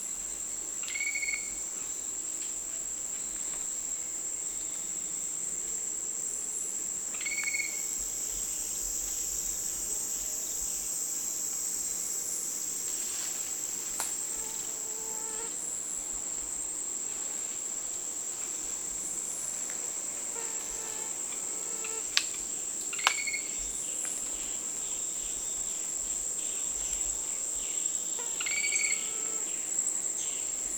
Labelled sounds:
Zimmer's Tody-Tyrant (Hemitriccus minimus)
- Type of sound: song